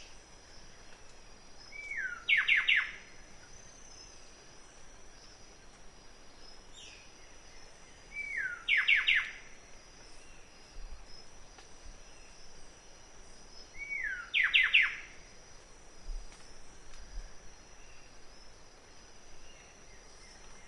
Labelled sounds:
Moustached Wren (Pheugopedius genibarbis)
- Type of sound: song